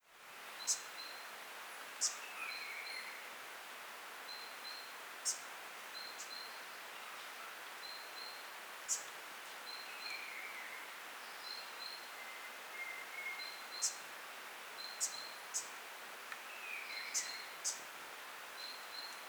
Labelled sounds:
Long-tailed Sylph (Aglaiocercus kingii)
- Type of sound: call
- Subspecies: mocoa
- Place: Cabañas San Isidro, Cosanga, Napo, Ecuador
- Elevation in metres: 2100
- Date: 2015-02-26 15:00
- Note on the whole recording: Gathering nectar on flowers along a tronc. Sennheiser ME66 +FEL 3.5 MX + Sony M10